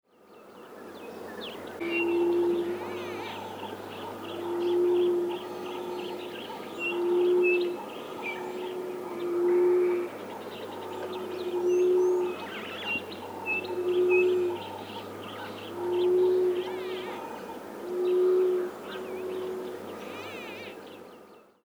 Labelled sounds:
Common Buttonquail (Turnix sylvaticus)
- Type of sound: song
- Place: Mjejane Private Game Reserve, Hectorspruit, Mpumalanga, South Africa
- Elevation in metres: 220
- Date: 2017-07-09 06:30
- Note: The bizzare "bovine" hooting call of the female of this species - it sounds like there might be two birds here. These birds were very close - I could see the grass moving, but no visuals. A very small grassy clearing in dry, dense woodland. They were breeding at the time in the area, as we saw several with small chicks